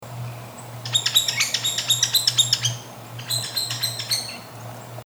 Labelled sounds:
Hairy Woodpecker (Leuconotopicus villosus)
- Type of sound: alarm call
- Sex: male
- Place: Brookline, Hillsborough County, New Hampshire, United States
- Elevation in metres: 70
- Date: 2018-12-08 15:30
- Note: Normalized and slight noise reduction performed Mixed oak and pine forest, dispute between Hairy Woodpeckers at a feeder, infrequent call never lasting very long